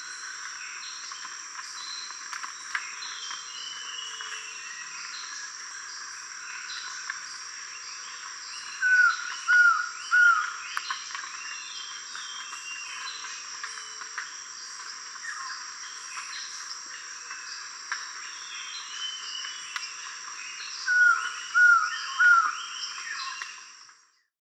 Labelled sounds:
Black-throated Trogon (Trogon rufus)
- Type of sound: song